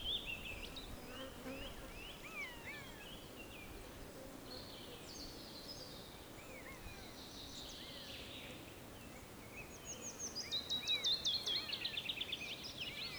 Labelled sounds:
Willow Warbler (Phylloscopus trochilus)
- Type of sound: song